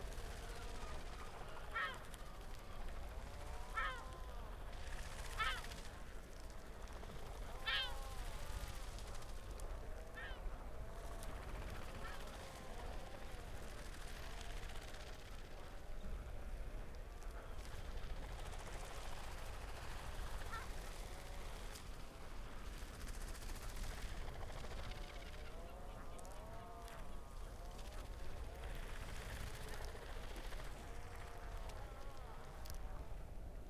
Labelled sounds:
Atlantic Puffin (Fratercula arctica)
- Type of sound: call